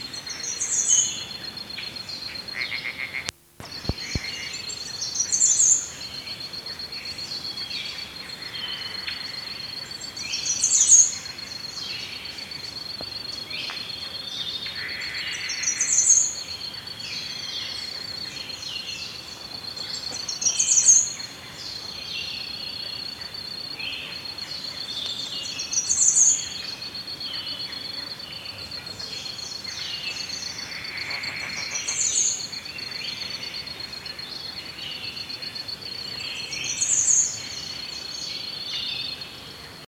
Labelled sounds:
White-lored Warbler (Myiothlypis conspicillata)
- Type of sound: song